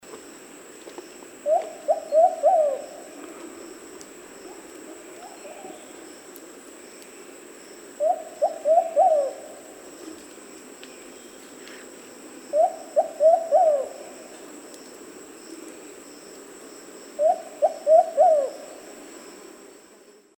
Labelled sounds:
Ruddy Pigeon (Patagioenas subvinacea)
- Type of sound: song
- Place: Caxiuanã Scientific Station, Brazil
- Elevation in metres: 12
- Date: 2005-11-08